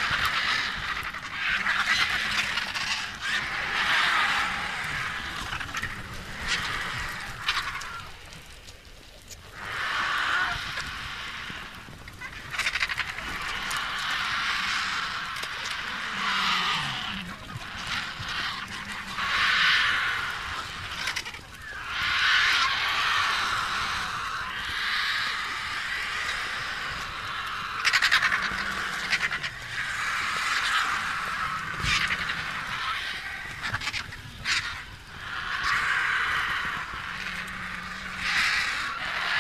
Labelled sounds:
Griffon Vulture (Gyps fulvus)
- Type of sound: call